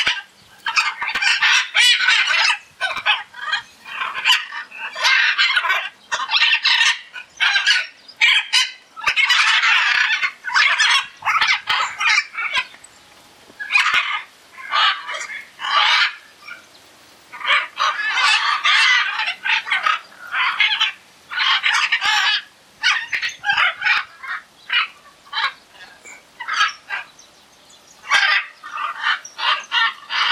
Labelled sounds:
Blue-and-yellow Macaw (Ara ararauna)
- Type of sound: song